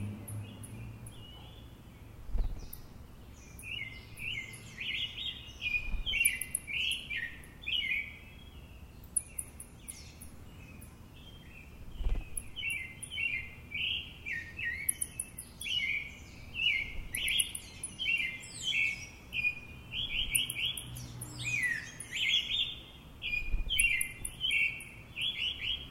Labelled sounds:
Black-billed Thrush (Turdus ignobilis)
- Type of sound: dawn song